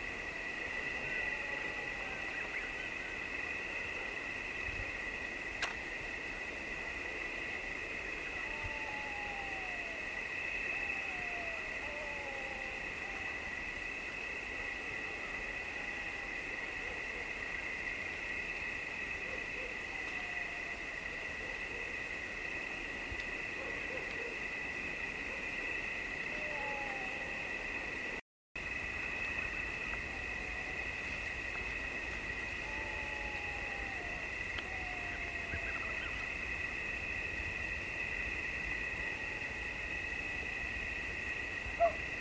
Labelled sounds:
Fea's Petrel (Pterodroma feae)